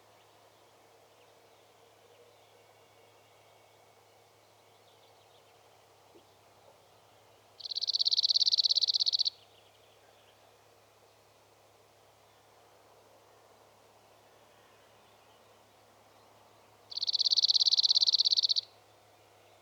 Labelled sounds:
Cirl Bunting (Emberiza cirlus)
- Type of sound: song